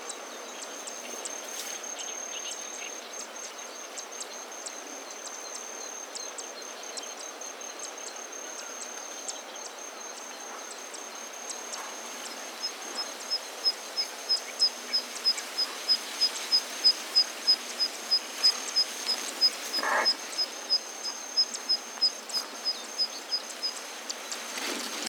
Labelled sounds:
Zitting Cisticola (Cisticola juncidis)